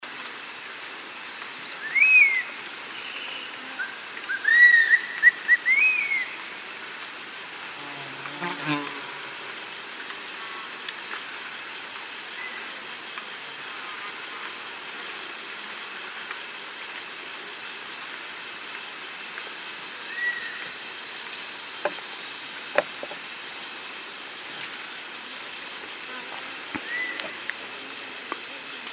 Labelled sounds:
Black Hawk-Eagle (Spizaetus tyrannus)
- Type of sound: flight call
- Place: Reserva Extrativista Alto Juruá. Foz do Tejo, Brazil
- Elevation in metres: 220
- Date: 1999-09-29 10:39
- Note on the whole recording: 2 birds circling over terra firme forest